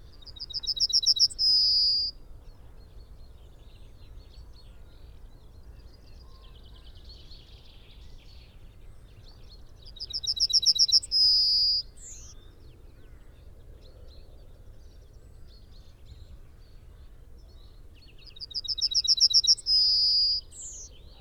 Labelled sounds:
Yellowhammer (Emberiza citrinella)
- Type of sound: song